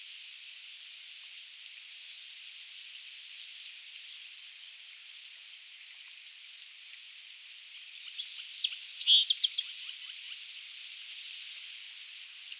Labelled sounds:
Song Sparrow (Melospiza melodia)
- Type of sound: song
- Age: adult
- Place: Salina, Sinaloa, Mexico
- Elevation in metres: 0
- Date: 2020-06-08 08:00